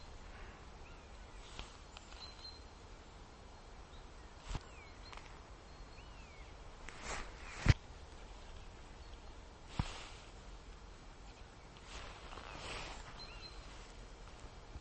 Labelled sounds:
Common Buzzard (Buteo buteo)
- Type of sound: call
- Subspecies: buteo
- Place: Gmina Kęty (near Kęty), Powiat oświęcimski, Małopolskie, Poland
- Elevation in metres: 280
- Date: 2022-02-27 12:30
- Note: circling above the forest